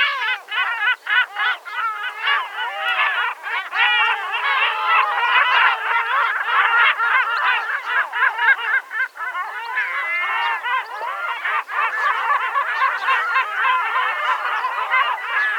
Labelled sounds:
Yellow-legged Gull (Larus michahellis)
- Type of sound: call